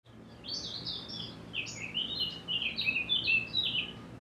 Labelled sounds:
Eurasian Blackcap (Sylvia atricapilla)
- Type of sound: song
- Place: Ascona, Locarno, Ticino, Switzerland
- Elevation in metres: 200
- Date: 2017-05-31 09:30